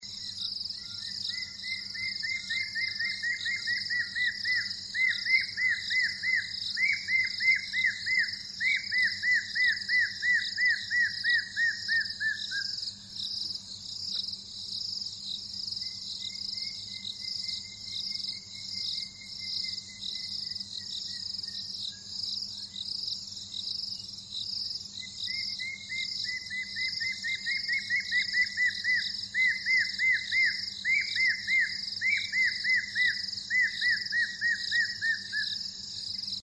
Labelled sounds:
Spotted Thick-knee (Burhinus capensis)
- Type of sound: call
- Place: Mopane Bush Camp, South Africa
- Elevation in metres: 515
- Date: 2011-01-18 05:30
- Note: Crickets in background. Pool pump affecting recording